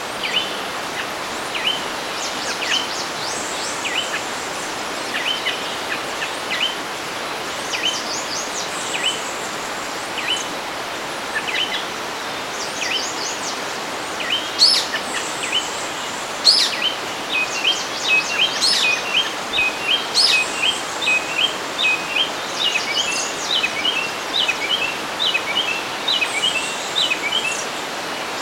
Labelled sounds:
Grey-breasted Wood Wren (Henicorhina leucophrys)
- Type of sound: call, song
- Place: Colombia Cajamarca, Tolima, Colombia
- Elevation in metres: 2600
- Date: 2013-03-20 06:00